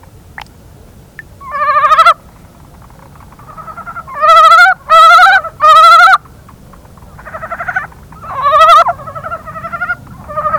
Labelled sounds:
Dybovsky's Frog (Rana dybowskii)
- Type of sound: advertisement call